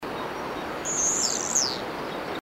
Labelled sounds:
Malagasy Black Swift (Apus balstoni)
- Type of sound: call, flight call
- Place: Ranomafana National Park, Fianarantsoa, Madagascar
- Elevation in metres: 1100
- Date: 2013-11-06 16:30